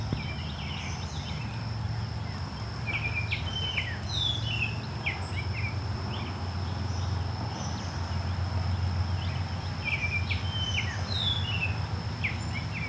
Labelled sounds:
Baltimore Oriole (Icterus galbula)
- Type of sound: "dawn" song, call
- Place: 10 (near Bossier City), Bossier Parish, Louisiana, United States
- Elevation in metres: 50
- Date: 2015-05-31 05:51
- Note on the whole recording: "dawn" song listed as such- as inconsistently heard singing until good daylight at many local study sites in past. Multiples often start early here. NOTE- Warbling Vireo male #2 as first WAVI heard this day. Number 1 slightly to north of this a bit late waking up- also was a typical tree-top singer/ hard to record. Auditory/ directions wrong- this is south of Shreveport Barksdale hwy. (